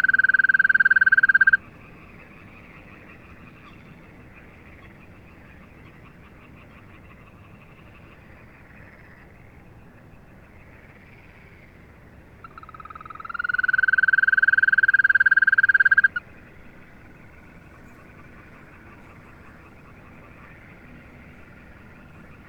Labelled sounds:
Green Toad (Bufotes viridis)
- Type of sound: advertisement call